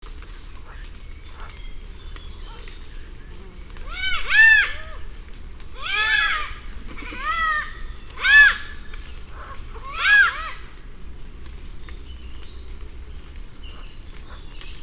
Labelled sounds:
Malabar Grey Hornbill (Ocyceros griseus)
- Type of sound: call
- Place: Sancordem VP (near Sancordem), South Goa, Goa, India
- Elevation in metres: 60
- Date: 2013-11-26 08:18